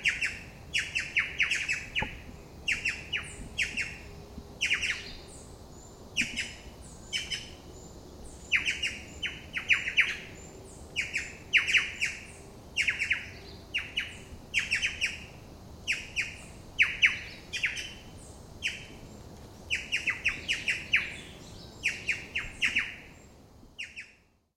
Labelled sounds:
Black-chested Jay (Cyanocorax affinis)
- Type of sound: call